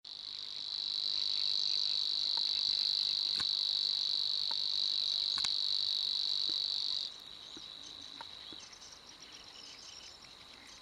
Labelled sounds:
Savi's Warbler (Locustella luscinioides)
- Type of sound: song
- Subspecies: luscinioides
- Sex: male
- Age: adult
- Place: Toky, Pidvolochys'kyi district, Ternopil's'ka oblast, Ukraine
- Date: 2021-05-09 19:56